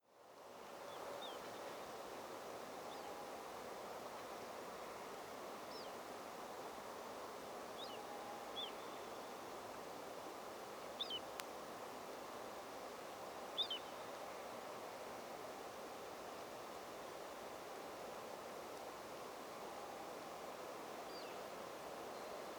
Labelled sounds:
Little Ringed Plover (Charadrius dubius)
- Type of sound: nocturnal flight call
- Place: Tarnos, Landes, Nouvelle-Aquitaine, France
- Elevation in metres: 40
- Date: 2021-08-25 05:56